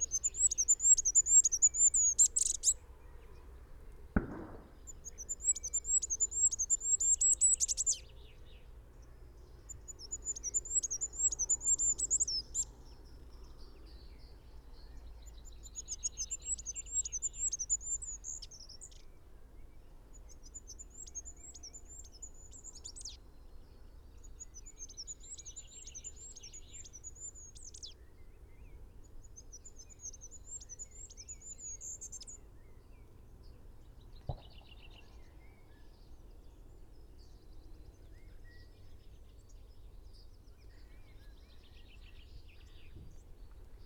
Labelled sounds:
Goldcrest (Regulus regulus)
- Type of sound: song